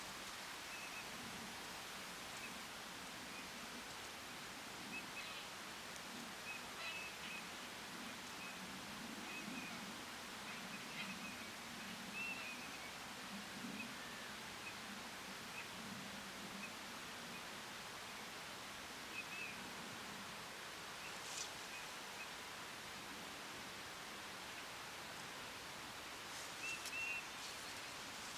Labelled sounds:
Eurasian Teal (Anas crecca)
- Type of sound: call
- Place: Great Britain (near Colney Heath), Hertfordshire, England, United Kingdom
- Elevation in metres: 70
- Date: 2020-11-08 11:30